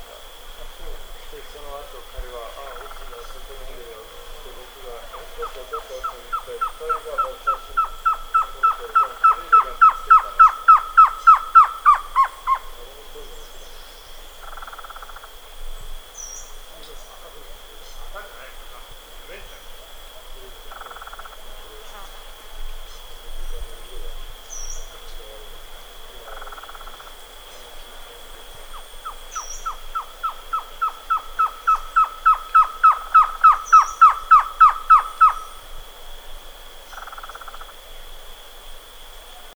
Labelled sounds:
Surucua Trogon (Trogon surrucura)
- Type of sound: canto